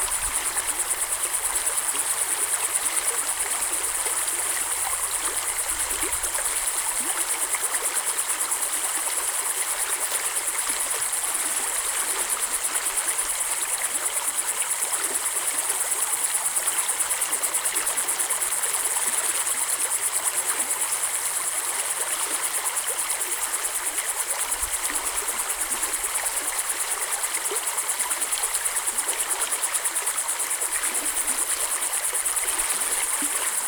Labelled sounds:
Upland Green Bush-cricket (Tettigonia cantans)
- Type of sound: calling song